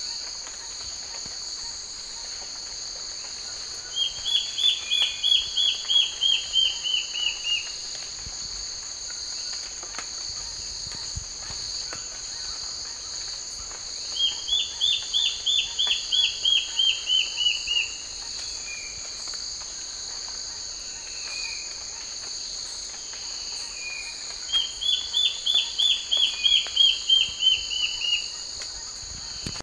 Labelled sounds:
Black-faced Antbird (Myrmoborus myotherinus)